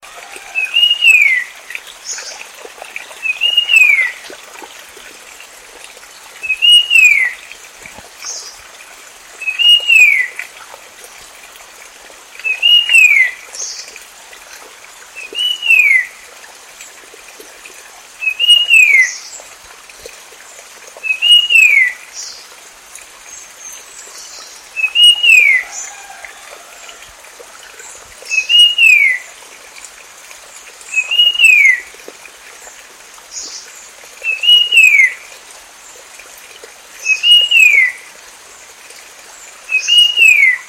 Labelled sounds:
Brown-capped Babbler (Pellorneum fuscocapillus)
- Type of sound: call
- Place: Sinharaja, Sri Lanka
- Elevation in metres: 650
- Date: 2015-11-11 06:30